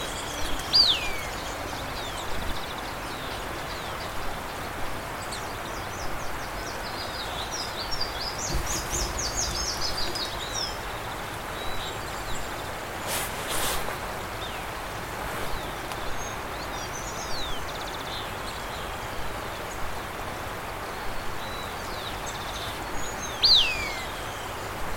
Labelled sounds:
Mountain Elaenia (Elaenia frantzii)
- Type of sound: song
- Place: Reserva Guaquira, Vereda Pueblo Nuevo, Ubaque, Cundinamarca, Colombia
- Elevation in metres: 2800
- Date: 2017-03-19 07:30
- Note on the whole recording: Several individuals on forest edge of high andean forest (elfin forest). Recording distance was 5 meters